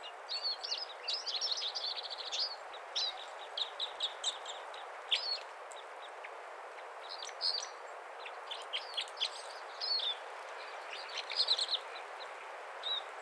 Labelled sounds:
Two-barred Crossbill (Loxia leucoptera)
- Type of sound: song